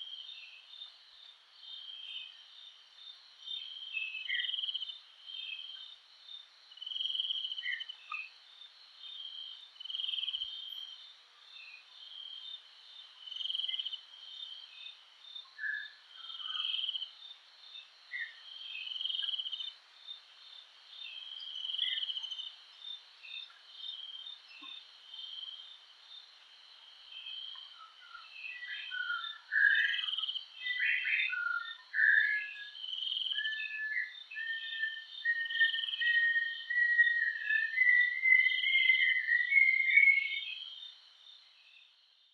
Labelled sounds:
Banded Bay Cuckoo (Cacomantis sonneratii)
- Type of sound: song